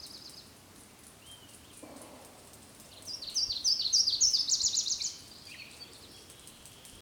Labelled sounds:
Nashville Warbler (Leiothlypis ruficapilla)
- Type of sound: song
- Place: Castle Rock State Park, Santa Cruz County, California, United States
- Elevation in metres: 750
- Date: 2016-05-10 09:00